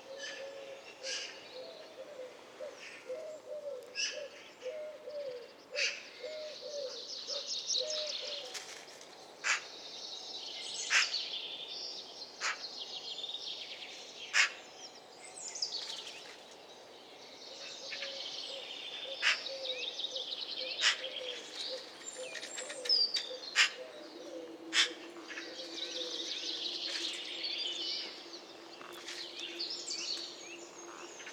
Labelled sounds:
Eurasian Magpie (Pica pica)
- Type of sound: song